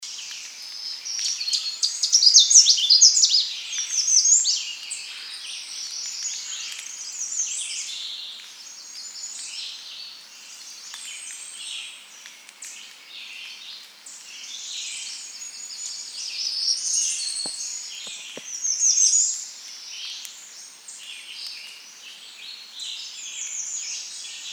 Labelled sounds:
Canada Warbler (Cardellina canadensis)
- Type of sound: song
- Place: Garret Mountain Reservation, Passaic Co., NJ, United States
- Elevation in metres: 100
- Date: 2012-05-14 12:10
- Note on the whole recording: Natural song from a male perched about 8-9m up in black birch in midstory of mixed-deciduous forest in park. Actively foraging as it sang